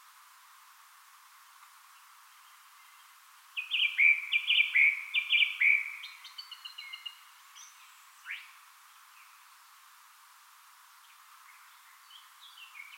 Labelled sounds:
Song Thrush (Turdus philomelos)
- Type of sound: song